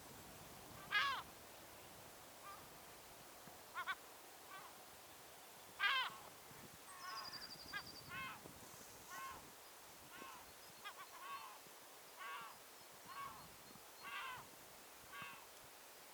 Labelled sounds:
Lesser Black-backed Gull (Larus fuscus)
- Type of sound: call, flight call
- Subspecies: intermedius
- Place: Leer (Ostfriesland) (near Uplengen), Niedersachsen, Germany
- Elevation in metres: 10
- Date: 2021-04-10 08:00